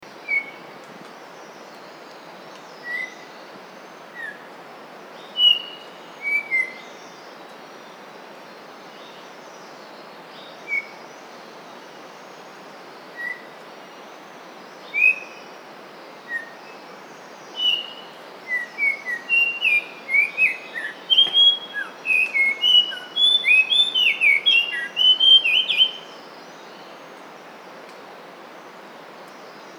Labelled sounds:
White-browed Shortwing (Brachypteryx montana)
- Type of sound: song
- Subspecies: montana
- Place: Gunung Gede National Park, Java, Indonesia
- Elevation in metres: 1800
- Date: 2012-11-05 06:30
- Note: This taxon is so different from other "White-browed Shortwings" that it surely deserves specific status - Javan Shortwing